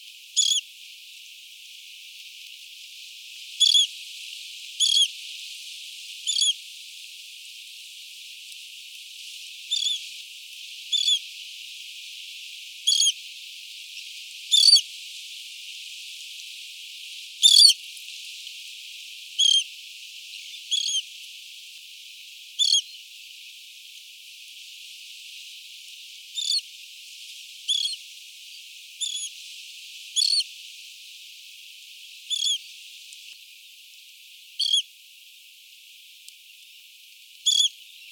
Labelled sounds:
Sandwich Tern (Thalasseus sandvicensis)
- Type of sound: flight call
- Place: Saint-Georges-d'Oléron, Charente-Maritime, Nouvelle-Aquitaine, France
- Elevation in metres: 0
- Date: 2018-09-23 11:00
- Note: On the beach, at low tide. Tern to be identified. The calls seem to be those of an Arctic tern but I have doubts because this species is rare on the site as opposed to the common tern. Thank you for help. Bernard ID by Bram Piot